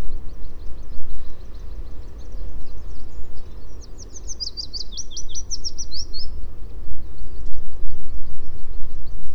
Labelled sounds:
Willow Warbler (Phylloscopus trochilus)
- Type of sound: song
- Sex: male
- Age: adult
- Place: Tacumshin Lake (East End), County Wexford, Ireland
- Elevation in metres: 0
- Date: 2024-04-14 07:30